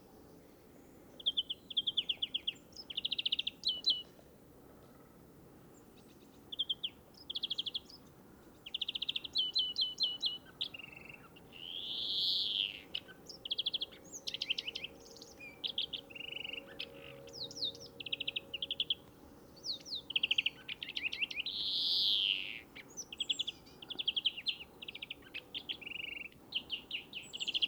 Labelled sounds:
European Greenfinch (Chloris chloris)
- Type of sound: song